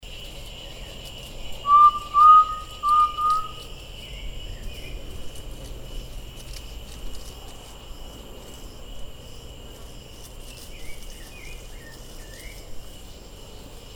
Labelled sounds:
Undulated Tinamou (Crypturellus undulatus)
- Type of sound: song
- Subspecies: undulatus
- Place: Riacho Pilagá (al este de Mojón de Fierro), Formosa, Argentina
- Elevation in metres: 70
- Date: 2013-12-18 15:00
- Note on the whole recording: BLL403-23. López-Lanús y Mencia (2017) Diversidad, abundancia y estado de conservación de las aves de los riachos Monte Lindo y Pilagá en el este de la provincia de Formosa, Argentina. Nótulas Faunísticas. Segunda Serie